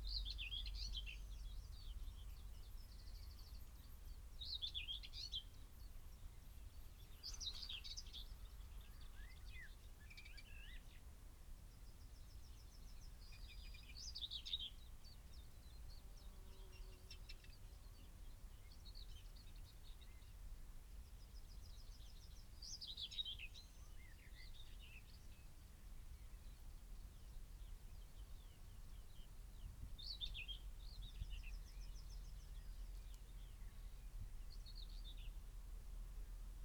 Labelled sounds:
Common Whitethroat (Curruca communis)
- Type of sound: song